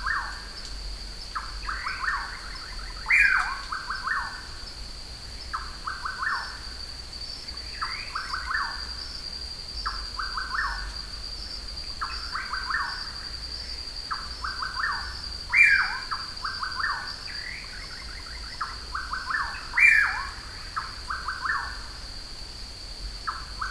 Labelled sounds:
Pauraque (Nyctidromus albicollis)
- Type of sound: song